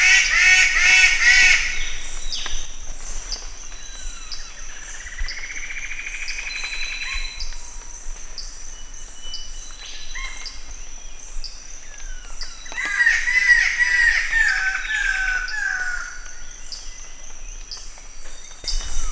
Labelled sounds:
Common Paradise Kingfisher (Tanysiptera galatea)
- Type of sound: song
- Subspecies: browningi
- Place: Foli, Halmahera, Indonesia
- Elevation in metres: 80
- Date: 2010-09-23